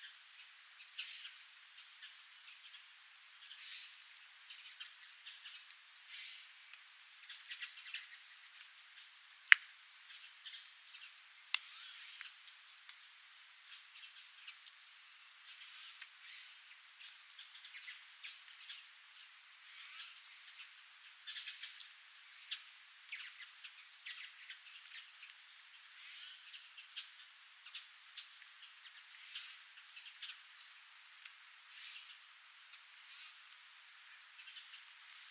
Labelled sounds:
Western Bluebird (Sialia mexicana)
- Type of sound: call